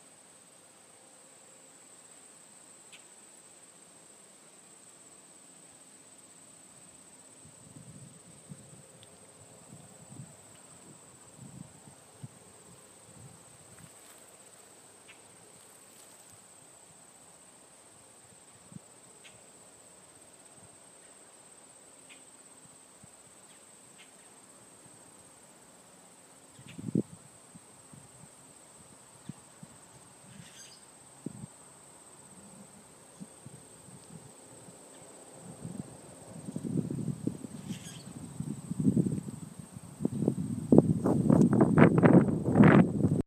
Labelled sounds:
Common Grackle (Quiscalus quiscula)
- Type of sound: call